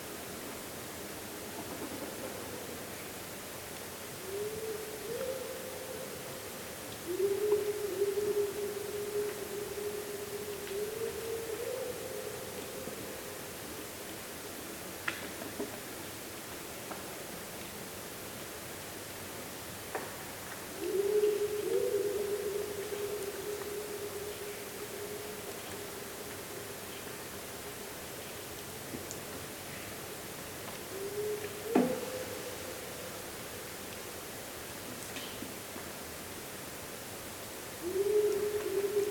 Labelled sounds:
Powerful Owl (Ninox strenua)
- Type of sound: song